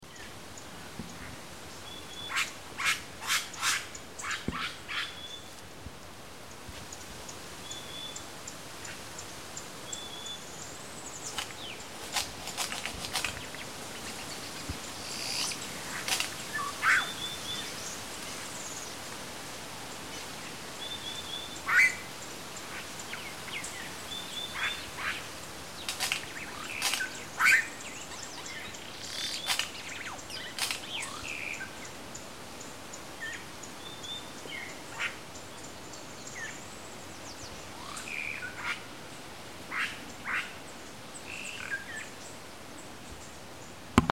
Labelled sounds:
Red-rumped Cacique (Cacicus haemorrhous)
- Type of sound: call, song
- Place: Eldorado, Mato Grosso do Sul state, Brazil
- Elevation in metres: 340
- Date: 2008-07-10 8:34